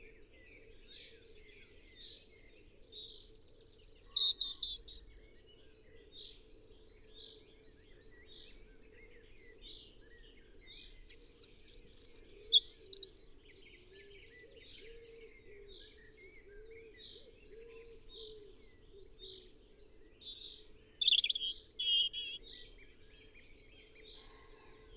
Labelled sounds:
European Robin (Erithacus rubecula)
- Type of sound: song
- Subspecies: melophilus
- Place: Ryedale District, (near West Lutton), North Yorkshire, England, United Kingdom
- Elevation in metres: 100
- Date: 2019-04-14 06:06